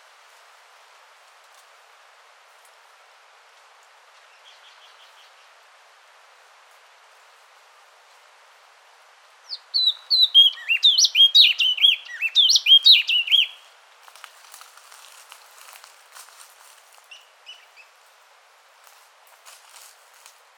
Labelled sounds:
Fawn-breasted Wren (Cantorchilus guarayanus)
- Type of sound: song